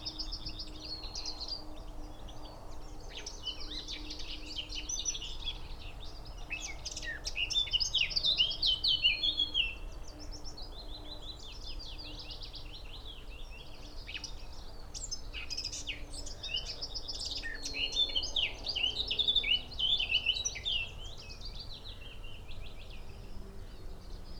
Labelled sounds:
Eurasian Blackcap (Sylvia atricapilla)
- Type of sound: song